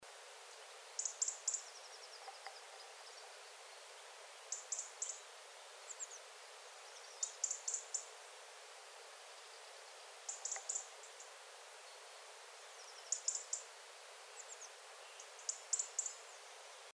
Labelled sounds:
European Robin (Erithacus rubecula)
- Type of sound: call
- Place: Ervedal, Avis, Portalegre, Portugal
- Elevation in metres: 200
- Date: 2019-02-13 10:00
- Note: Editing: High-pass filter, cutoff frequency 500Hz, some amplification. Equipment: Olympus LS-12 digital recorder with Audio-technica ATR 6550 shotgun